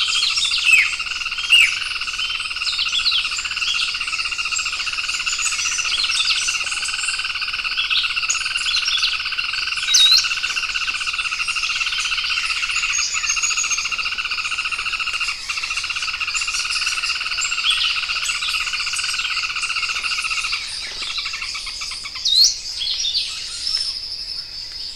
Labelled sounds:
Plain-brown Woodcreeper (Dendrocincla fuliginosa)
- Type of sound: rattle